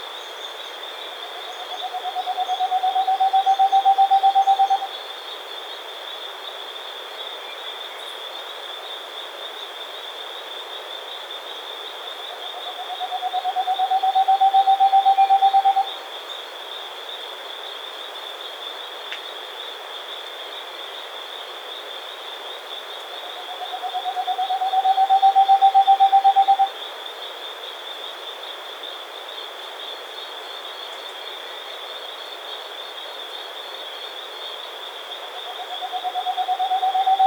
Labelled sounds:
Moustached Antpitta (Grallaria alleni)
- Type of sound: song
- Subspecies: alleni
- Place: Santuario de Flora y Fauna Otún-Quimbaya, Pereira, Risaralda, Colombia
- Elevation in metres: 1700
- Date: 2018-11-11 10:00